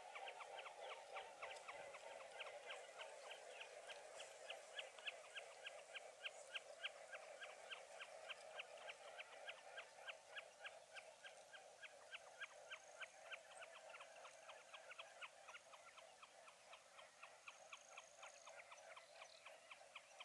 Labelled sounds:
Mute Swan (Cygnus olor)
- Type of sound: call